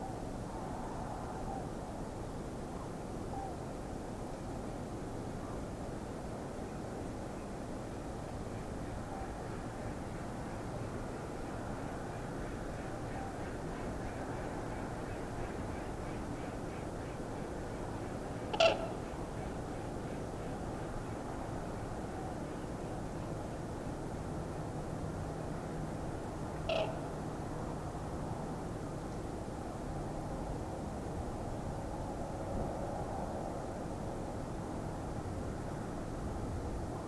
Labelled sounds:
Common Crane (Grus grus)
- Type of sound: nocturnal flight call
- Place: Mouroux, Seine-et-Marne, Île-de-France, France
- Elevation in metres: 140
- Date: 2021-11-10 00:30
- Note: A distant flock and after wing beats with a close bird